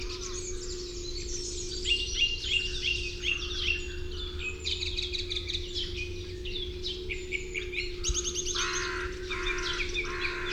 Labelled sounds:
Song Thrush (Turdus philomelos)
- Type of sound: song
- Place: Ryedale District (near West Lutton), North Yorkshire, England, United Kingdom
- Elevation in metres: 100
- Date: 2009-04-14
- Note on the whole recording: Song thrush song ... not filtered ... parabolic ... background noise ... recorded early morning